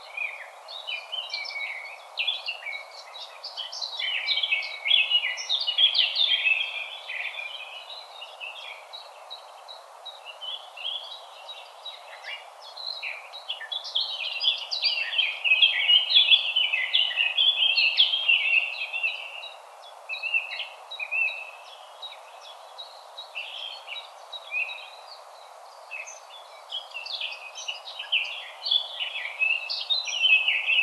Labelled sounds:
Eurasian Blackcap (Sylvia atricapilla)
- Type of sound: song